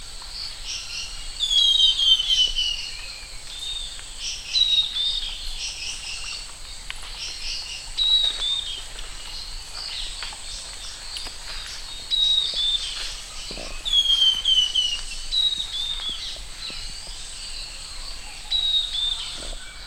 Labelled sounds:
Southern Beardless Tyrannulet (Camptostoma obsoletum)
- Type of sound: song
- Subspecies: flaviventre
- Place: Darien El Real, Panama
- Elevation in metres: 300
- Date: 1995-04-15
- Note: ID certainty 100%. (Archiv. tape 28 side A track 9 seq. A)